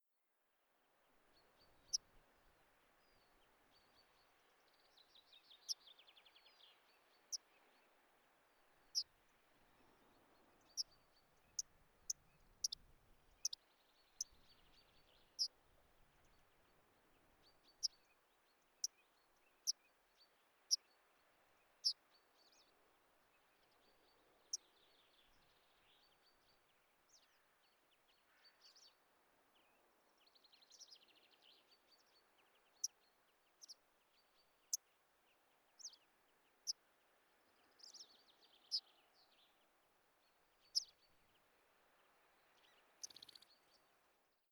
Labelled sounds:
Yellowhammer (Emberiza citrinella)
- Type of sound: flight call
- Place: Kalana, Hiiumaa vald, Hiiu maakond, Estonia
- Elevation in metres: 0
- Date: 2019-04-30 07:30
- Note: Stationary bird in the bush. 4 types of calls